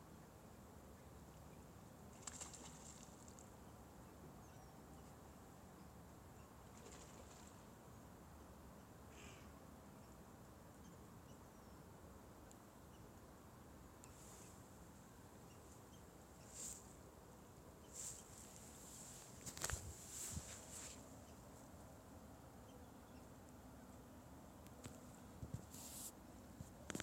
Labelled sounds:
Water Rail (Rallus aquaticus)
- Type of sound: call